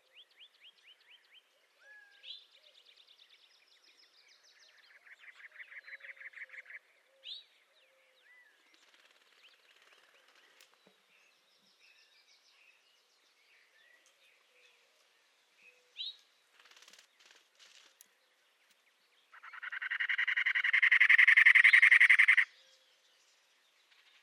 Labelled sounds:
Cactus Wren (Campylorhynchus brunneicapillus)
- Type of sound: song